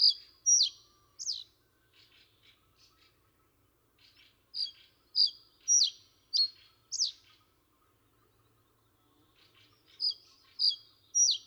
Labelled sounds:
Common Reed Bunting (Emberiza schoeniclus)
- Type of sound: song